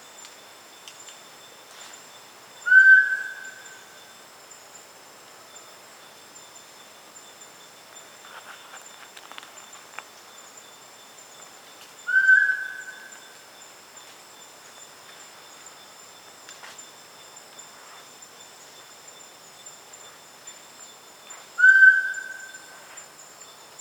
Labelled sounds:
Sulawesi Scops Owl (Otus manadensis)
- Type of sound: song